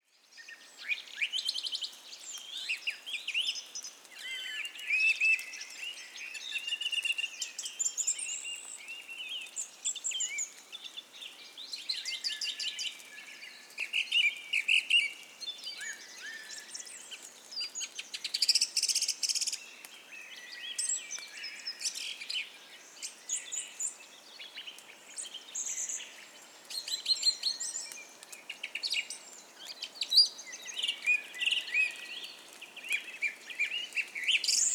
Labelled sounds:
Song Thrush (Turdus philomelos)
- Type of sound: song
- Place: Le Clat, Aude, Occitanie, France
- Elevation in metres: 1200
- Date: 2021-05-22 21:05
- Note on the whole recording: High-pass filtered (1000Hz, 6db). d100 + em272 clippy stereo